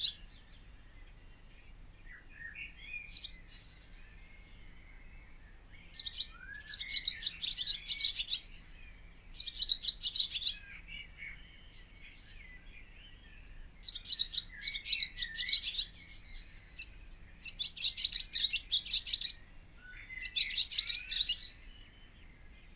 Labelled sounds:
Barn Swallow (Hirundo rustica)
- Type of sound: song